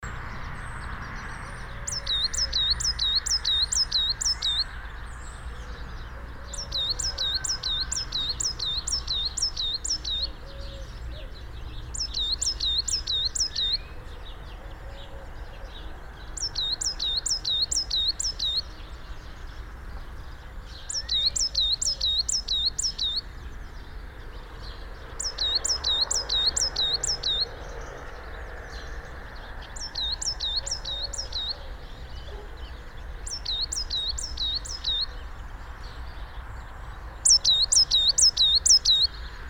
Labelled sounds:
Coal Tit (Periparus ater)
- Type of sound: call
- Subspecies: britannicus
- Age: adult
- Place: Ryedale District (near Helperthorpe), North Yorkshire, England, United Kingdom
- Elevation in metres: 80
- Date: 2020-01-24 10:34
- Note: Coal tit call ... parabolic ... not filtered ... background noise